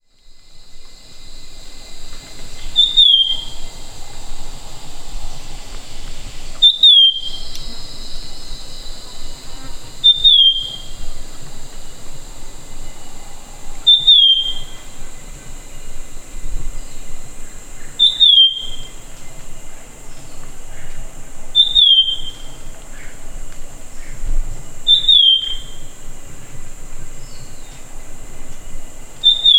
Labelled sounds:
Malayan Black-capped Babbler (Pellorneum nigrocapitatum)
- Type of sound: song
- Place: Trail to Krung Ching Waterfall, Khao Luang National Park, Thailand
- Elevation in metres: 300
- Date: 2014-05-19 10:30